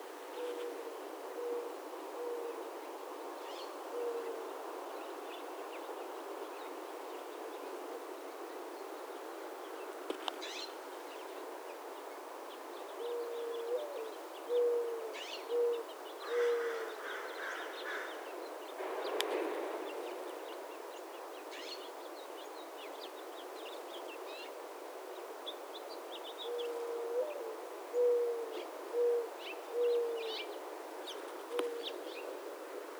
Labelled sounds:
Mourning Dove (Zenaida macroura)
- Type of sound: song
- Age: adult
- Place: 2310 North Wygant Street, North Portland, Multnomah County, Oregon, United States
- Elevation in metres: 60
- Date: 2021-04-07 16:13